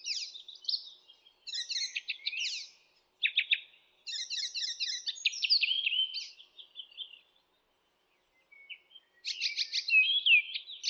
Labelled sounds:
Icterine Warbler (Hippolais icterina)
- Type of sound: song